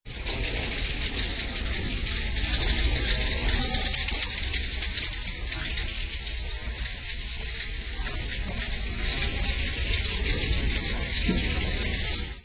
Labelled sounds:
Black-nest Swiftlet (Aerodramus maximus)
- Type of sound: call
- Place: Singapore
- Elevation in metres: 40
- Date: 2014-06-15 10:00